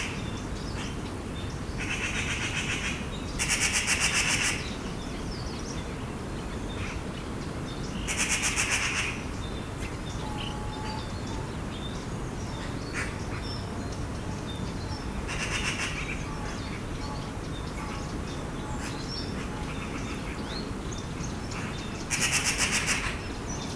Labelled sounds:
Eurasian Magpie (Pica pica)
- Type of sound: call